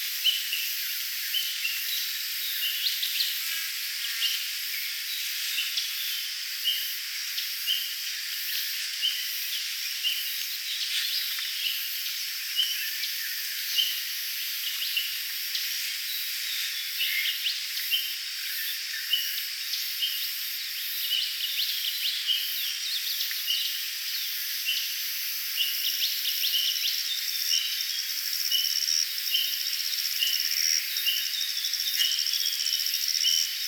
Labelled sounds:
Olive Sunbird (Cyanomitra olivacea)
- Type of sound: call
- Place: Vikongwa camp and general area, Ndundulu, Udzungwa Mts, Tanzania
- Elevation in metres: 1410
- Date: 2018-11-02 09:17